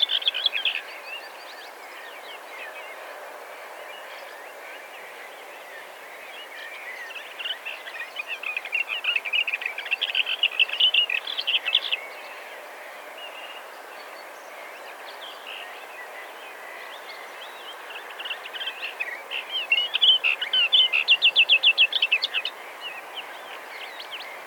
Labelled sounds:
Booted Warbler (Iduna caligata)
- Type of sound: song